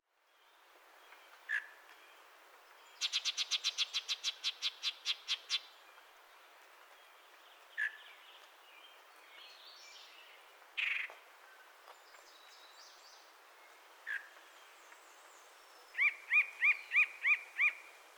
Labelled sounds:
Yellow-breasted Chat (Icteria virens)
- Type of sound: song
- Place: Sewanee, Franklin County, Tennessee, United States
- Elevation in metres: 580
- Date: 2007-04-29 06:27